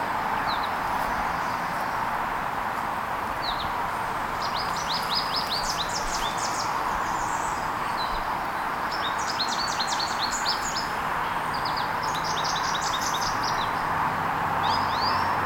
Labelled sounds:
American Goldfinch (Spinus tristis)